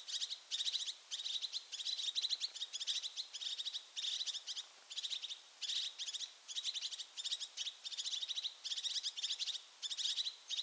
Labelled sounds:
European Crested Tit (Lophophanes cristatus)
- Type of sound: call